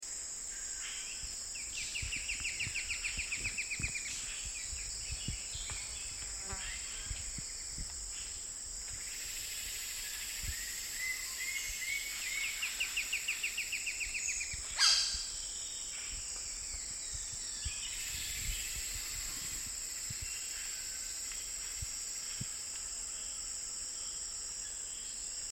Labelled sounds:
Moustached Antwren (Myrmotherula ignota)
- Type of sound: song
- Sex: male
- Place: San Lorenzo, Loreto, Peru
- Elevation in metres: 160
- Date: 2013-06-19